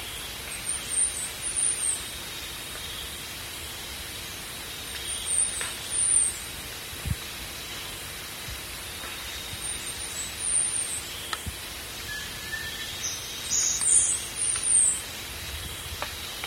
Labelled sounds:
Chestnut-capped Brushfinch (Arremon brunneinucha)
- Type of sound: song